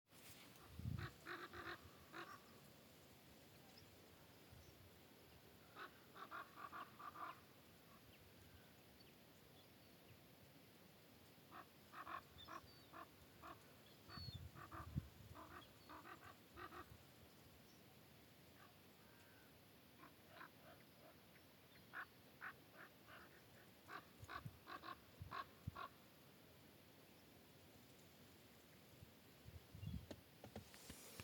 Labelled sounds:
Northern Raven (Corvus corax)
- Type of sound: flight call
- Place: San Giovanni in Fiore, Province of Cosenza, Calabria, Italy
- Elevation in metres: 1100
- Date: 2023-01-03 12:00